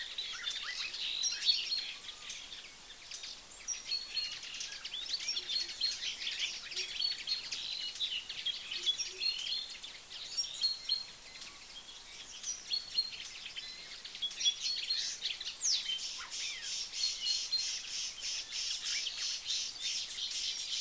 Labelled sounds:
Common Linnet (Linaria cannabina)